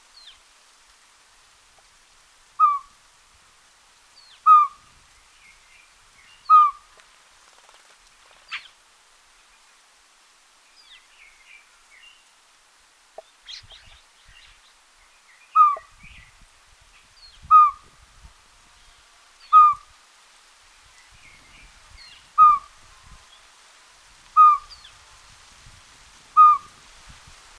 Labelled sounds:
Baja Pygmy Owl (Glaucidium hoskinsii)
- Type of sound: call